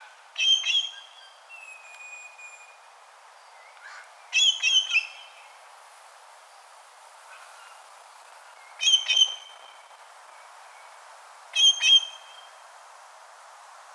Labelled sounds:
Grey Currawong (Strepera versicolor)
- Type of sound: call
- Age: adult
- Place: Lions Dryandra Woodland Village, Shire of Cuballing, Western Australia, Australia
- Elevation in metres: 320
- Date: 2024-04-09 08:00